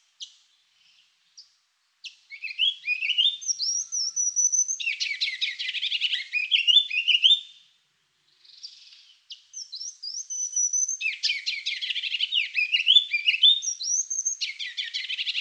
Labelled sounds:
Ruby-crowned Kinglet (Corthylio calendula)
- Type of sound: song